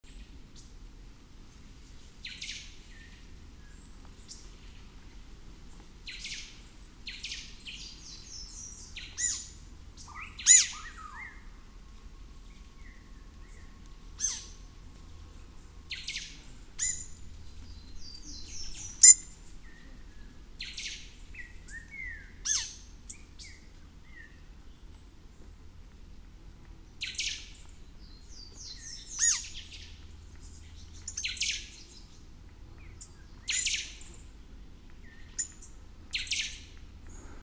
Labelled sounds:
Black-throated Grosbeak (Saltator fuliginosus)
- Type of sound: call, song
- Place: Intervales State Park. Mirante, Brazil
- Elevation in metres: 900
- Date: 2004-04-07 07:21
- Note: Trail to Mirante - secondary montane forest - natural calls and song of two birds